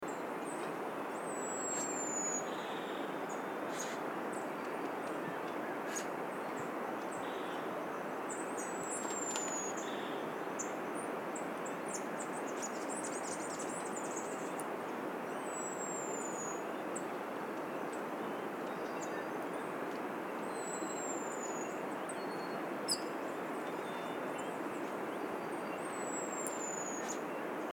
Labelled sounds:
Buff-breasted Mountain Tanager (Dubusia taeniata)
- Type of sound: song
- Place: Concepcion, Junín, Peru
- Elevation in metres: 2900
- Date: 2013-10-05 16:32